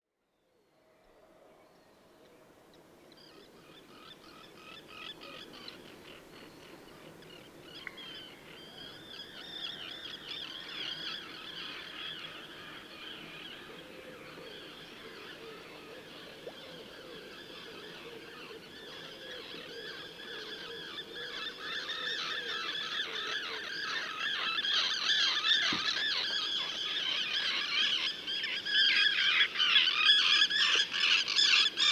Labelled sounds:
Arctic Tern (Sterna paradisaea)
- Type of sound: call, flight call
- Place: Robertsfors Ö, Robertsfors Municipality, Västerbottens län, Sweden
- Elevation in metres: 0
- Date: 2023-07-20 04:00